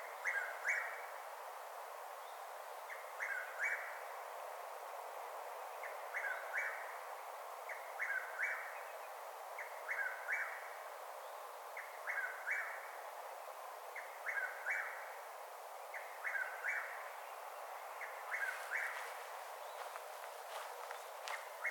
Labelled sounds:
Chuck-will's-widow (Antrostomus carolinensis)
- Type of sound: song